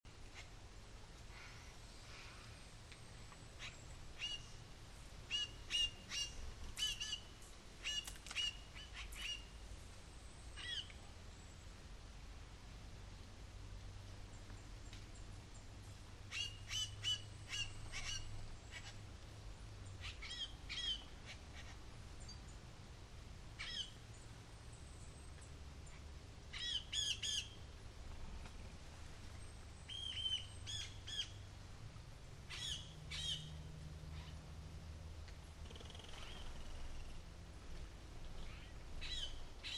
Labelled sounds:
Northern Mountain Cacique (Cacicus leucoramphus)
- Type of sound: call
- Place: Carpish Tunnel track, Huanuco, Peru
- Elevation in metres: 2700
- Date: 2016-08-06 15:00